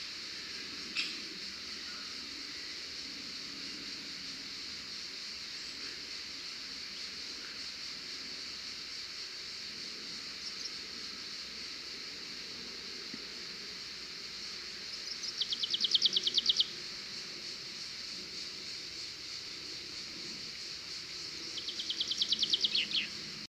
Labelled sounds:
Common Chaffinch (Fringilla coelebs)
- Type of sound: song